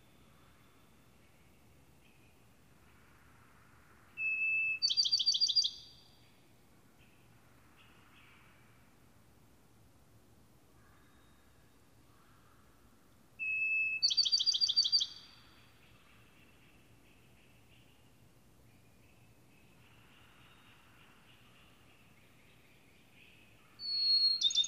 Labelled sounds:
Bachman's Sparrow (Peucaea aestivalis)
- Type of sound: song